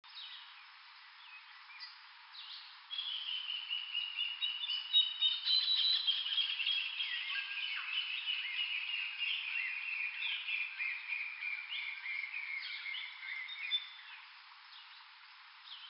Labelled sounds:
Pacific Hornero (Furnarius cinnamomeus)
- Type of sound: song
- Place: Loja, Ecuador
- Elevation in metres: 480
- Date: 2014-04-17 11:30